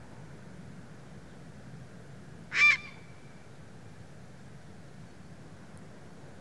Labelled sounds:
Grey Heron (Ardea cinerea)
- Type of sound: nocturnal flight call
- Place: Ballyvoge, Cork, County Cork, Ireland
- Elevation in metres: 50
- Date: 2022-05-14 02:00